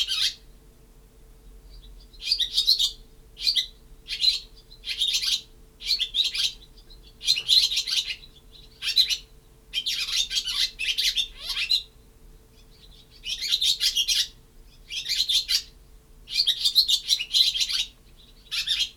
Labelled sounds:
Barn Swallow (Hirundo rustica)
- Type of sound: call